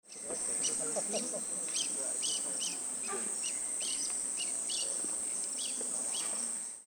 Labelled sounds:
Rufous Babbler (Argya subrufa)
- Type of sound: call
- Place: Aalliyar Reserve Forest, Coimbatore, Tamil Nadu, India
- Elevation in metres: 750
- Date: 2014-11-27 16:45